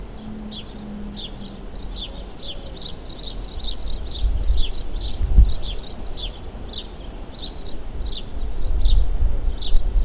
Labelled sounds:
House Sparrow (Passer domesticus)
- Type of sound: call
- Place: Nieuwvliet, Sluis, Zeeland, Netherlands
- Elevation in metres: 0
- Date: 2022-06-04 07:04